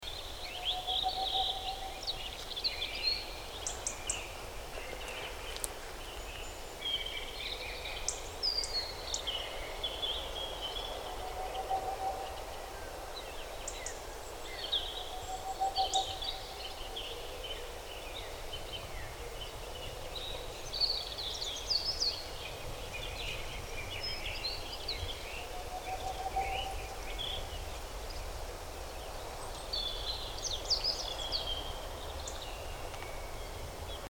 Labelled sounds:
Boreal Owl (Aegolius funereus)
- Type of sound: song
- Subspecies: funereus
- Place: Nassogne, Luxembourg, Wallonie, Belgium
- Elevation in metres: 550
- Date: 2017-03-30 20:30
- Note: Location not exact to prevent disturbances. Remarkable song of one og two territorial males singing only 15 minutes after sunset. I did not know that they sang so early. Both males continued to sing until at least 00:30